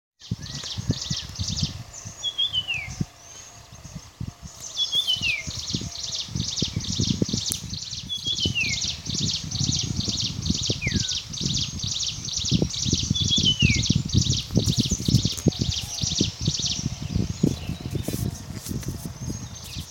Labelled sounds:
Common Iora (Aegithina tiphia)
- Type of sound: call
- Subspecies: tiphia
- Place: Sikanderpur Khurd, Lucknow, Uttar Pradesh, India
- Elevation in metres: 120
- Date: 2015-08-15 07:22